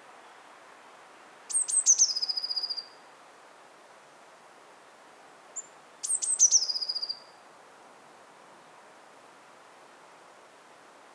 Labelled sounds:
Eurasian Blue Tit (Cyanistes caeruleus)